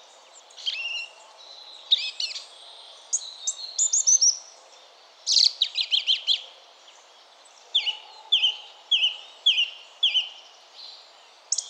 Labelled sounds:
Song Thrush (Turdus philomelos)
- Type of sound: song